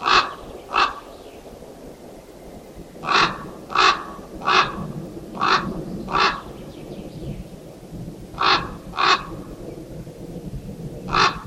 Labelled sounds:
Northern Raven (Corvus corax)
- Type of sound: call